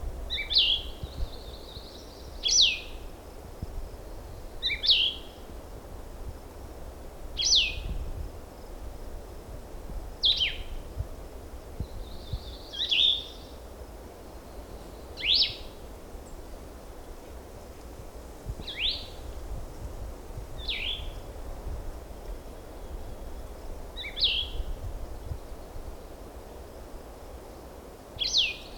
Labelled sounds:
Cassin's Vireo (Vireo cassinii)
- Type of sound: song
- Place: Lewis & Clark Caverns State Park, United States
- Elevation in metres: 1600
- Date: 2013-05-15 10:00
- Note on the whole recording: About 40 feet high in Douglas Fir